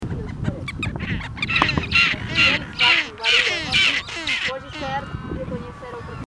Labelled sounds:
Chilean Skua (Stercorarius chilensis)
- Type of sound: call
- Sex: female, male
- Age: adult
- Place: Isla Martillo, Estancia Haberton, Tierra del Fuego, Argentina
- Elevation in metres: 0
- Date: 2020-01-14 10:30